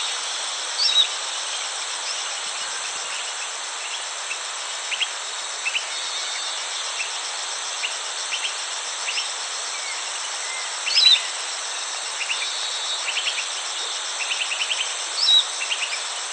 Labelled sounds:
Red-throated Sunbird (Anthreptes rhodolaemus)